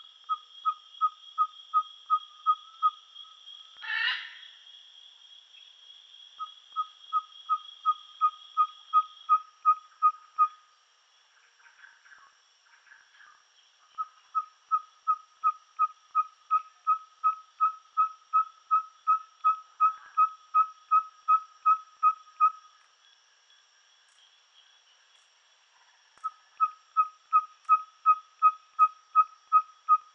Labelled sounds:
Ferruginous Pygmy Owl (Glaucidium brasilianum)
- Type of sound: song